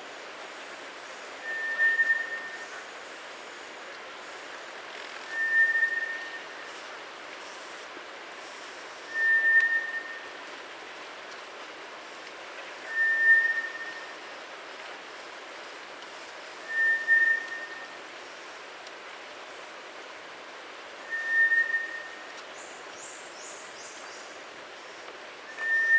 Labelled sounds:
Cinereous Tinamou (Crypturellus cinereus)
- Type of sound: song